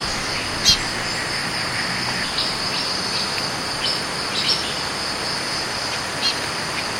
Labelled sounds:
White-bellied Erpornis (Erpornis zantholeuca)
- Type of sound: call
- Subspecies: interposita
- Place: Bukit Larut, Taiping, Perak, Malaysia
- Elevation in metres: 60
- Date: 2013-09-02 08:00